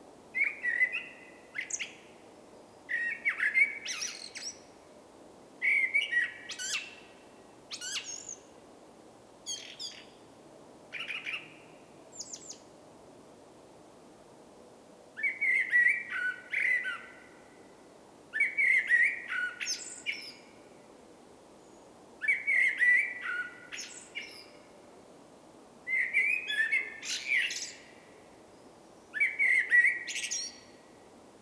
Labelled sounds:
Common Blackbird (Turdus merula)
- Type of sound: song